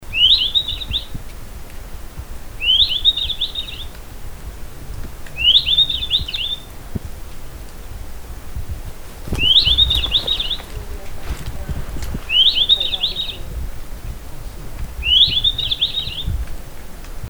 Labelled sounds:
White-browed Bush Robin (Tarsiger indicus)
- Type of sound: call, song
- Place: Paro, Paro, Bhutan
- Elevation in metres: 3800
- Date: 2019-05-12 06:30